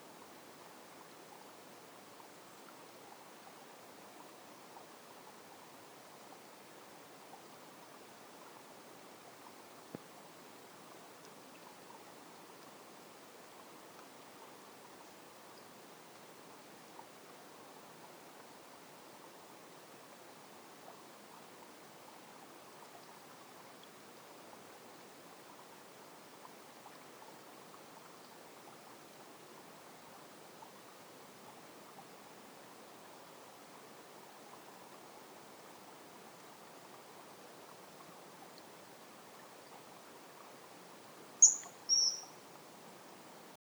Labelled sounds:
Common Kingfisher (Alcedo atthis)
- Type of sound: flight call